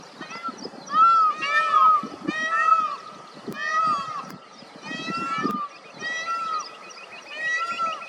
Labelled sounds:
Indian Peafowl (Pavo cristatus)
- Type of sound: song
- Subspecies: peafowl
- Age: adult
- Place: Itangihal, Bijapur, Karnataka, India
- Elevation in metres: 550
- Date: 2021-07-30 07:30